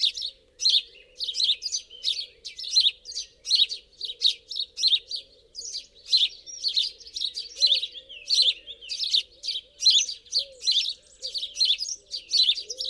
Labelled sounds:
House Sparrow (Passer domesticus)
- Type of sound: call